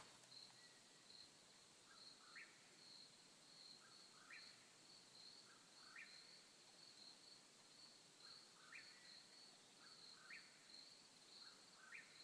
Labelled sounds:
Mexican Whip-poor-will (Antrostomus arizonae)
- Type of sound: song
- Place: Cibola National Forest (near Cedar Crest), Bernalillo County, New Mexico, United States
- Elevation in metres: 2200
- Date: 2015-06-08 00:00